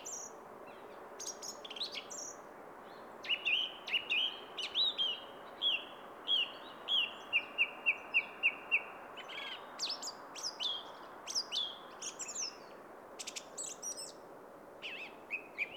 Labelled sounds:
Song Thrush (Turdus philomelos)
- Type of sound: song